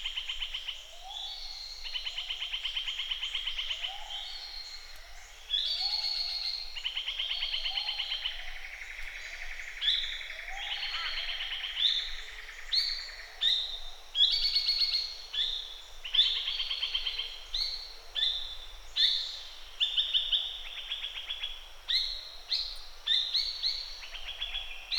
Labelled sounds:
Australian Logrunner (Orthonyx temminckii)
- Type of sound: call